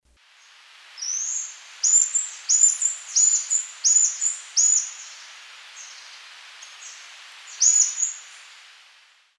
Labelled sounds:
Slaty-backed Chat-Tyrant (Ochthoeca cinnamomeiventris)
- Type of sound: alarm call
- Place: Napo: 'Cabañas San Isidro', 1-2 km SW Cosanga, Ecuador
- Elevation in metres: 1940
- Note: Moore et al. 2013: Bird Sounds of Ecuador DVD Similar to natural